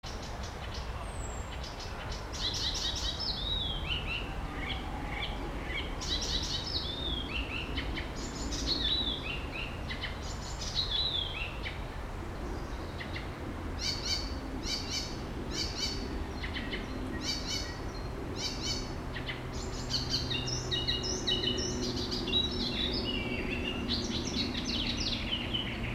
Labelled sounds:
Icterine Warbler (Hippolais icterina)
- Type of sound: song, full song
- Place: Botanicheskiy sad (near Cheboksary), Gorod Cheboksary, Chuvashia Republic, Russian Federation
- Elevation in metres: 180
- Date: 2019-05-31 09:30